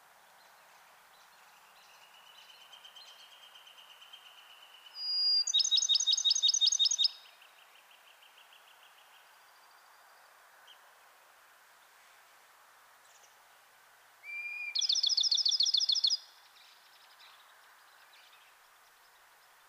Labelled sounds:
Bachman's Sparrow (Peucaea aestivalis)
- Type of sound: song